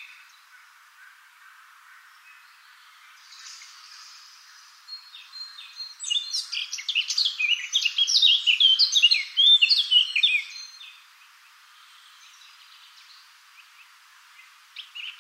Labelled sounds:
Eurasian Blackcap (Sylvia atricapilla)
- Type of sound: song